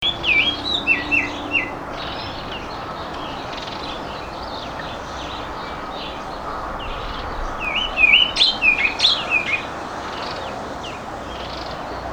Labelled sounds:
Karoo Thrush (Turdus smithi)
- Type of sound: song
- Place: Fleurdal, Bloemfontein, Free State, South Africa
- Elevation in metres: 1400
- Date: 2021-09-28 18:00